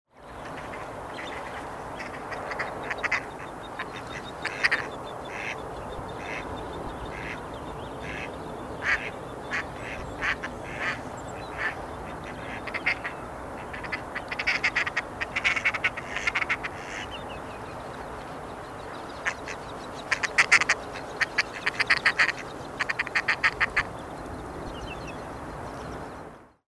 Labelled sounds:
Mallard (Anas platyrhynchos)
- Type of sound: flight call
- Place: Tijuana Slough NWR, trail from south end of 5th street, Imperial Beach, California, United States
- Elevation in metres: 0
- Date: 2021-03-21 07:22